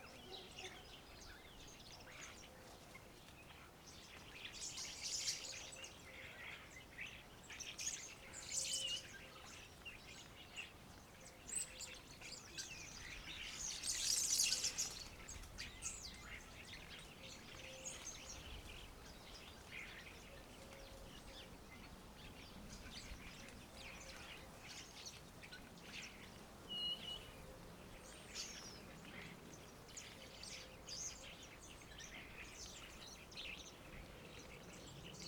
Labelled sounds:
Common Starling (Sturnus vulgaris)
- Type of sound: call